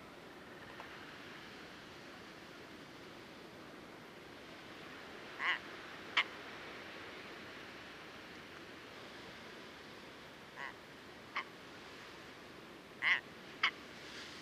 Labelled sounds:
Red-tailed Tropicbird (Phaethon rubricauda)
- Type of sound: call